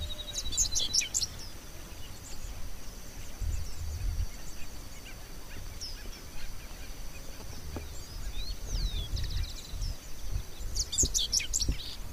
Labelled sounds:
Correndera Pipit (Anthus correndera)